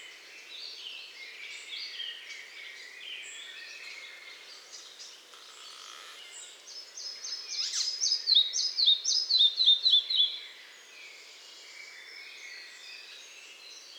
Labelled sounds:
Red-breasted Flycatcher (Ficedula parva)
- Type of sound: song